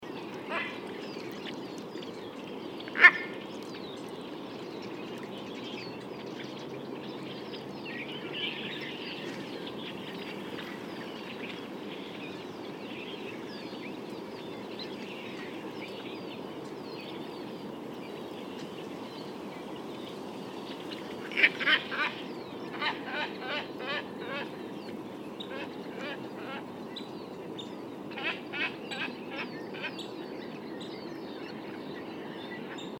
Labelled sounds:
White-faced Ibis (Plegadis chihi)
- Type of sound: call
- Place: Davis Wetlands, Yolo County, CA, United States
- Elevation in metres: 0
- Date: 2016-08-25 09:09